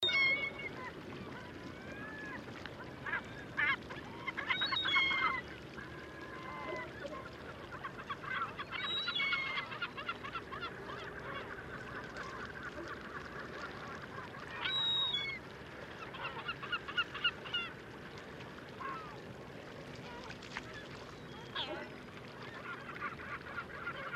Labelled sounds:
Kelp Gull (Larus dominicanus)
- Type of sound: call
- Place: Porvenir, Tierra del Fuego, XII Region, Chile
- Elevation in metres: 20
- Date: 2015-04-15 08:30
- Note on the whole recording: calls from flock in harbor